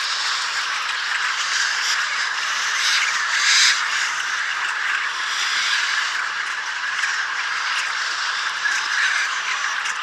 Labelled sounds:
Yellow-headed Blackbird (Xanthocephalus xanthocephalus)
- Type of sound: call